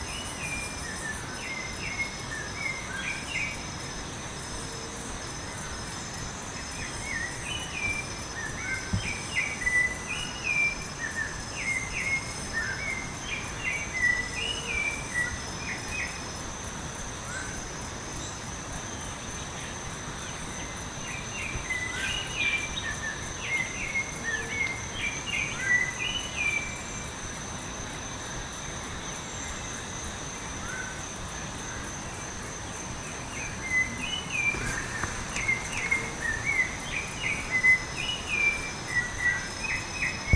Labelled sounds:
Rufous-bellied Thrush (Turdus rufiventris)
- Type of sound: song